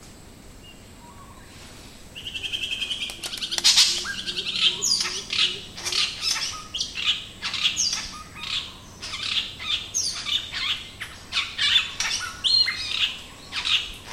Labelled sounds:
Tooth-billed Bowerbird (Scenopoeetes dentirostris)
- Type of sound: song